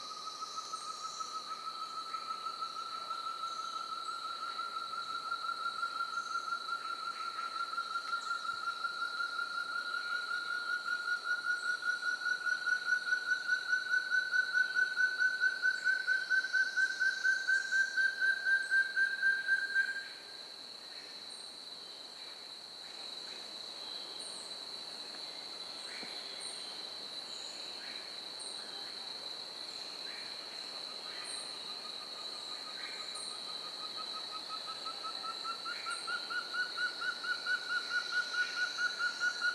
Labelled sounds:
Schwartz's Antthrush (Chamaeza turdina)
- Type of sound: song